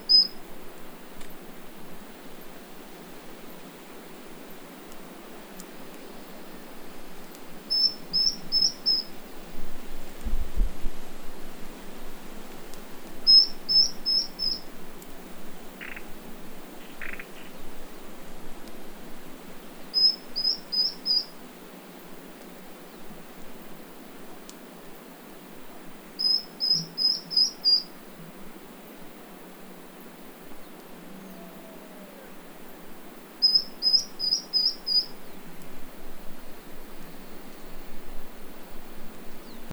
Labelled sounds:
Rufous-tailed Antbird (Drymophila genei)
- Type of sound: call